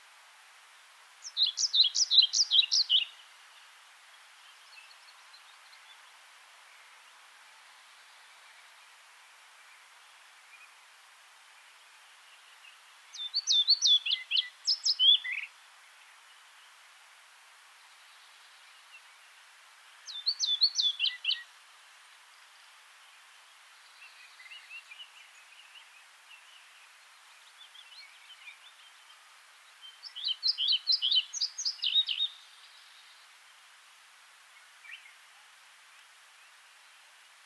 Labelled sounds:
European Pied Flycatcher (Ficedula hypoleuca)
- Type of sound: call